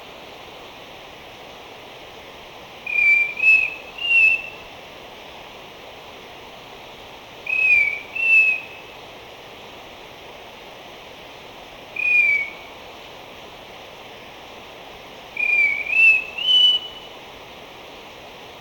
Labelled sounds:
Long-billed Thrush (Zoothera monticola)
- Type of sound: song